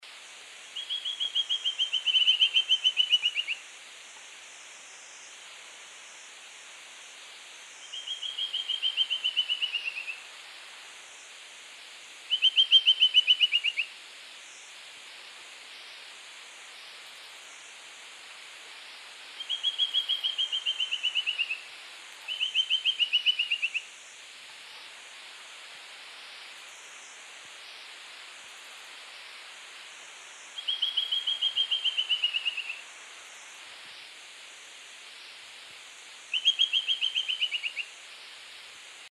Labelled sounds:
Rufous-backed Antvireo (Dysithamnus xanthopterus)
- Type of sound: duet, song
- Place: Estação Ecológica de Bananal, Bananal, São Paulo, Brazil
- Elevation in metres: 1350
- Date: 1995-03-19 17:05
- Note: DCB 070-19B